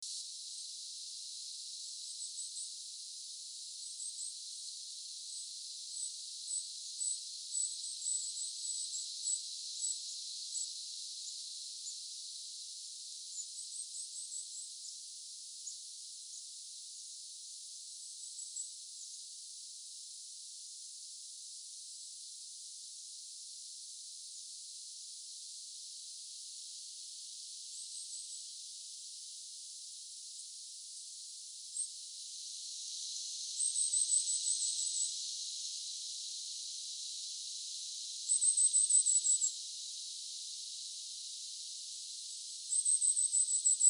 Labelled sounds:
Goldcrest (Regulus regulus)
- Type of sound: call
- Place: augsburg-siebentischwald-ehem. behringer hof, Germany
- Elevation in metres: 500
- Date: 2016-10-13 16:00
- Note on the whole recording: "contact call" -- in mixed forest -- this "sound was trapped-session" ...i tried to record "flight calls" -- i fastend some days, for this my 'sennheisser ME 67' >upright < 4 m high.. in a snag-tree. -- all other "non-flight-call" birds were perched also very close to the recorder. >> ...sorry, the sounds of these 'perched birds are even so rather poor', cause the sennheisser ME 67 has "cardioid characteristic"!